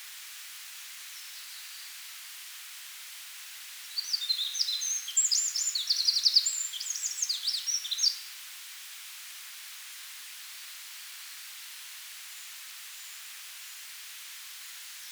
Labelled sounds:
Eurasian Wren (Troglodytes troglodytes)